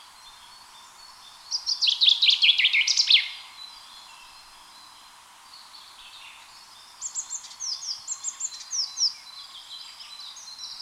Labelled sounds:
Common Chaffinch (Fringilla coelebs)
- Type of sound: song